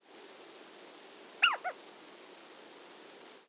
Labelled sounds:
Little Owl (Athene noctua)
- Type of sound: call
- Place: Frankfurt am Main, Darmstadt, Hessen, Germany
- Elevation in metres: 200
- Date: 2020-08-14 23:30